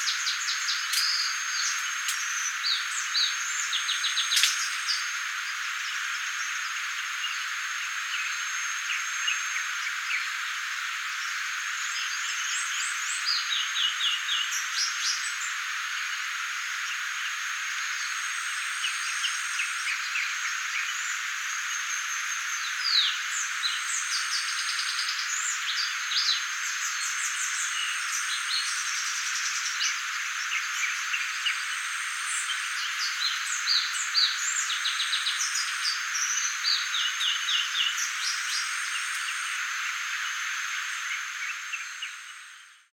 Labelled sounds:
Thick-billed Seedeater (Crithagra burtoni)
- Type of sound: song